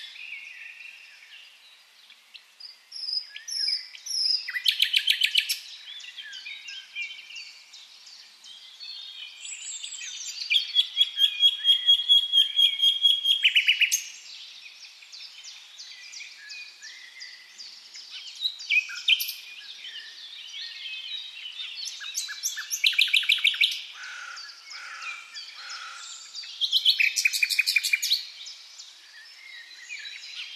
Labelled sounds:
Common Nightingale (Luscinia megarhynchos)
- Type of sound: song